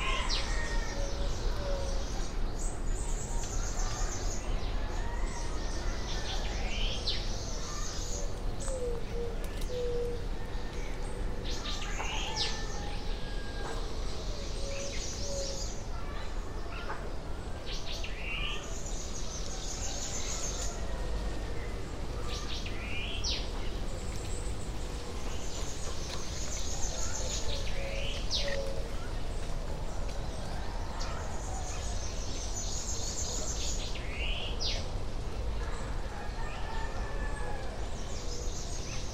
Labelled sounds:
San Andres Vireo (Vireo caribaeus)
- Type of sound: song